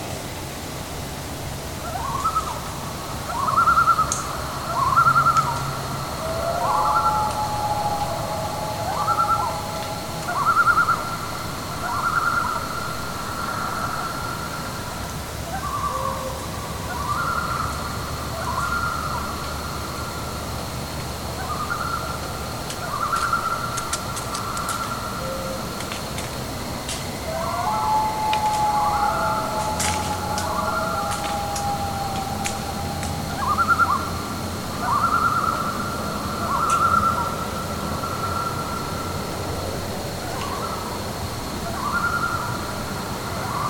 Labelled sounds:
Common Loon (Gavia immer)
- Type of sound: call